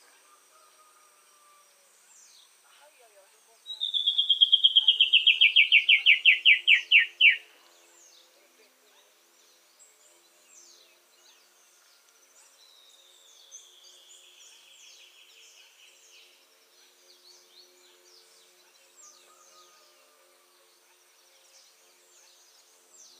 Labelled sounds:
White-bellied Antbird (Myrmeciza longipes)
- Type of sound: song